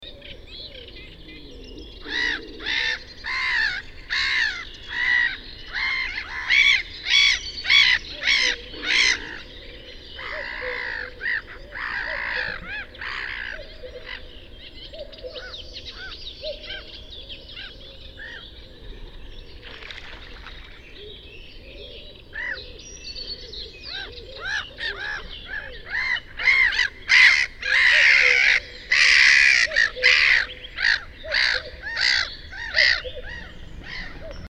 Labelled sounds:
Black-headed Gull (Chroicocephalus ridibundus)
- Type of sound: flight call
- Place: Årike fyris (near Uppsala), Uppsala, Uppsala län, Sweden
- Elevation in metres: 0
- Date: 2019-06-01 06:15